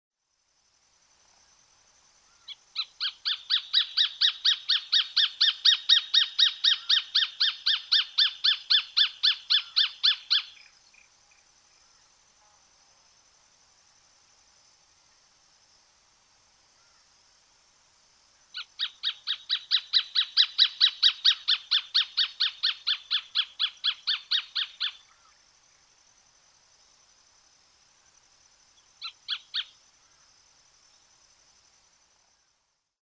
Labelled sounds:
Rufous-fronted Thornbird (Phacellodomus rufifrons)
- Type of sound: song
- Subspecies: sincipitalis
- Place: Serrania de Acambuco, Tartagal, Salta, Argentina
- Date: 2005-03-27